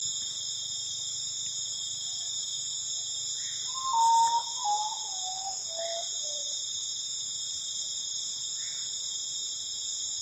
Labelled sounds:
Common Potoo (Nyctibius griseus)
- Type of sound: song
- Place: Puerto Lleras, Meta, Colombia
- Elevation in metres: 240
- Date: 2016-08-06 18:45